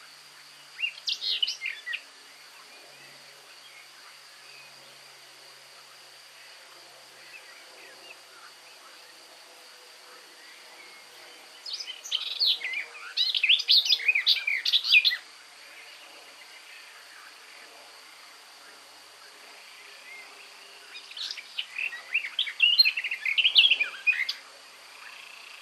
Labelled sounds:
Garden Warbler (Sylvia borin)
- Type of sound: song